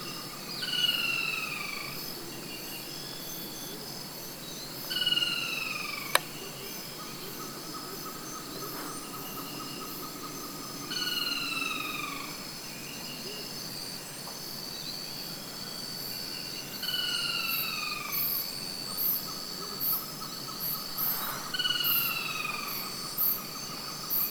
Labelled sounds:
Chestnut-crowned Foliage-gleaner (Automolus rufipileatus)
- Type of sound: song